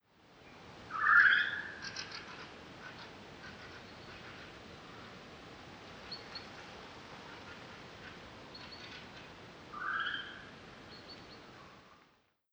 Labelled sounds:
Northern Hawk-Owl (Surnia ulula)
- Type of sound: call
- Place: Stor-Bränntjärnmyran, Vindeln Municipality, Västerbottens län, Sweden
- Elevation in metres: 220
- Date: 2021-09-19 16:00